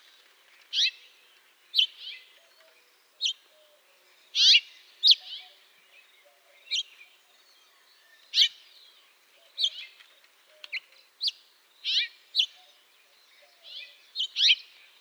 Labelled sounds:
Scott's Oriole (Icterus parisorum)
- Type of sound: subsong